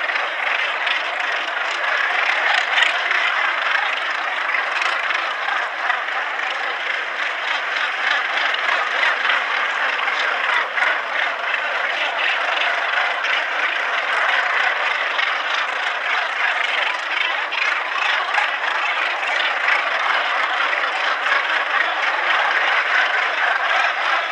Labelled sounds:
Northern Gannet (Morus bassanus)
- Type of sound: call